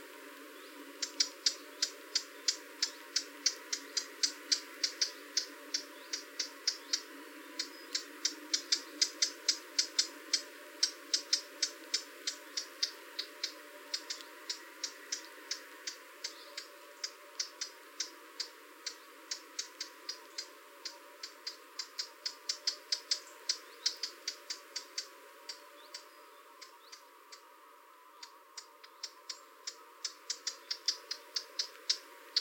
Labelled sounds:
Eurasian Blackcap (Sylvia atricapilla)